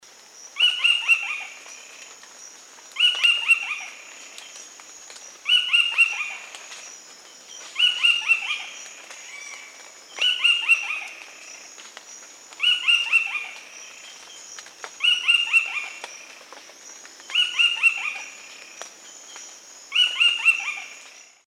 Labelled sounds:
Buff-throated Foliage-gleaner (Automolus ochrolaemus)
- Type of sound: song
- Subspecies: turdinus
- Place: Presidente Figueiredo, AM. Iracema Falls Hotel, Brazil
- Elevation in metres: 122
- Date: 2001-07-06 07:22